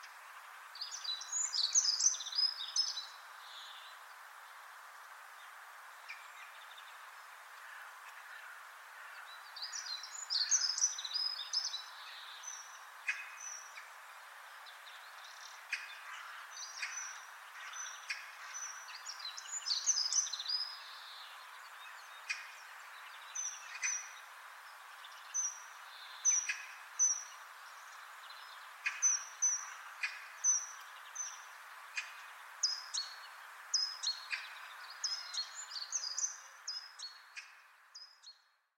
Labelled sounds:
Dunnock (Prunella modularis)
- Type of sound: song